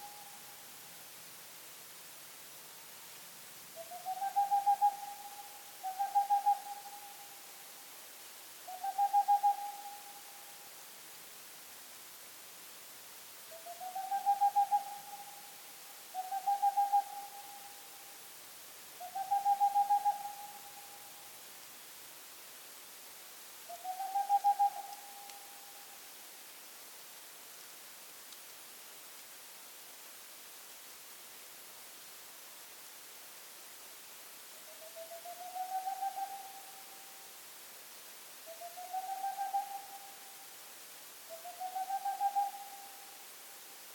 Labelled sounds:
Boreal Owl (Aegolius funereus)
- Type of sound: song